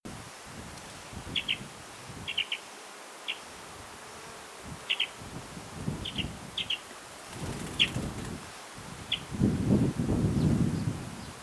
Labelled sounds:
Alpine Accentor (Prunella collaris)
- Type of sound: call
- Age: adult
- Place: La Jacetania, Huesca, Aragón, Spain
- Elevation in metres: 2000
- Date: 2020-08-26 13:00